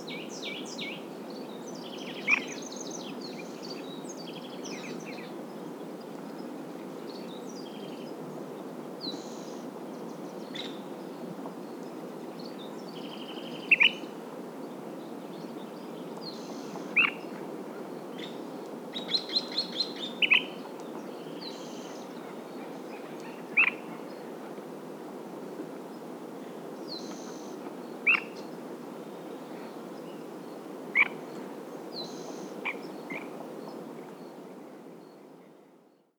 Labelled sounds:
Ash-throated Flycatcher (Myiarchus cinerascens)
- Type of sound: call